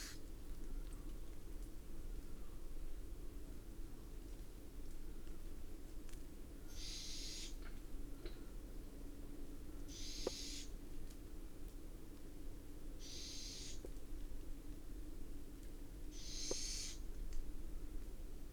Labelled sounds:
Little Owl (Athene noctua)
- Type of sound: call
- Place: Ryedale District (near Helperthorpe), North Yorkshire, England, United Kingdom
- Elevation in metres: 70
- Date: 2017-07-04 22:39